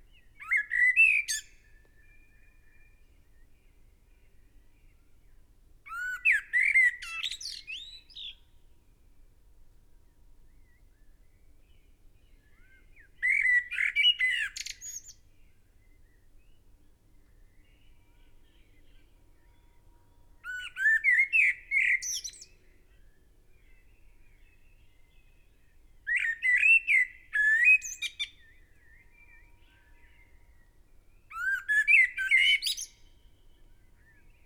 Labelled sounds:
Common Blackbird (Turdus merula)
- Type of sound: song